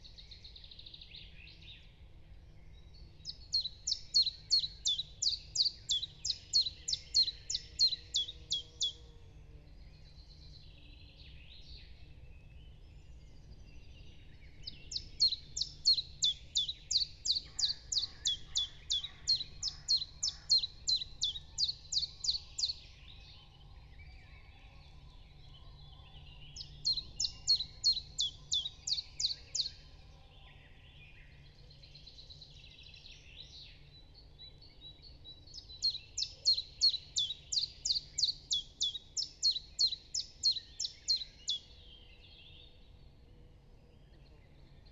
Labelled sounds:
Common Chiffchaff (Phylloscopus collybita)
- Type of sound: song